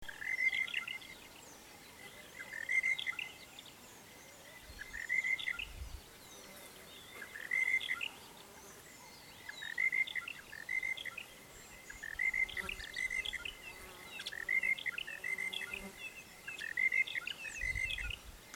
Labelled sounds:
Monotonous Lark (Mirafra passerina)
- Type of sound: call, song
- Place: Kruger Park (near Kruger National Park), Mopani, Limpopo, South Africa
- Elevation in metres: 360
- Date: 2019-02-08 07:00